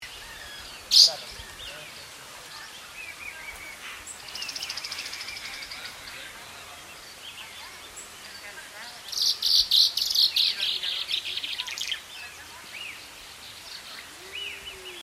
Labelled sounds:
Chilean Swallow (Tachycineta leucopyga)
- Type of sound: call, song
- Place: Los Lagos, Neuquén, Argentina
- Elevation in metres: 850
- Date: 2019-01-14 08:30
- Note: About 30ft away on an electrical wire in an open field campsite